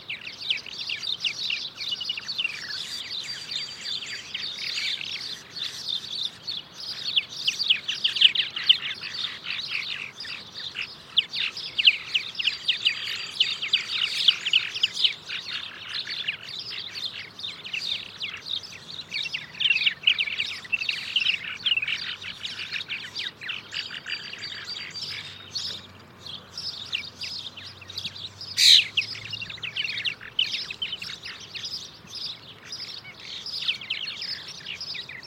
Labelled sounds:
Purple Martin (Progne subis)